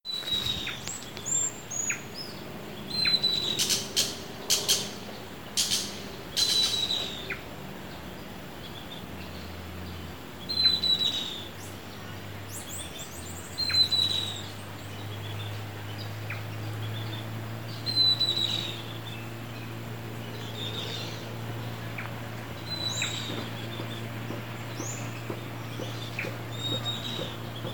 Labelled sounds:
Brown-capped Tyrannulet (Ornithion brunneicapillus)
- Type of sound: song
- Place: Quebrada Valencia, Guachaca river, Santa Marta, Magdalena, Colombia
- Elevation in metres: 120
- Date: 2018-02-15 07:20